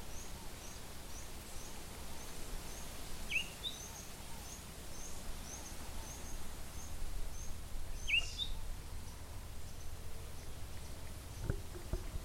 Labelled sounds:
Yellow Oriole (Icterus nigrogularis)
- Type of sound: song